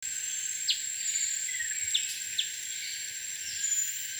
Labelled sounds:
Guianan Tyrannulet (Zimmerius acer)
- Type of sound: call
- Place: Dom Eliseu, Pará, Brazil
- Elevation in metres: 260
- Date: 2019-01-24 05:30
- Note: FCF 2618